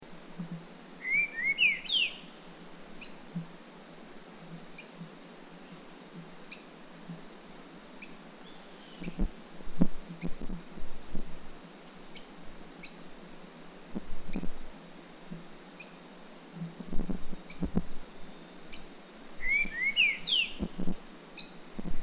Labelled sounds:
Green-winged Saltator (Saltator similis)
- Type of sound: song
- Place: Serra do Lopo, Extrema, Minas Gerais State, Brazil
- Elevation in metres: 1600
- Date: 2013-03-30 09:00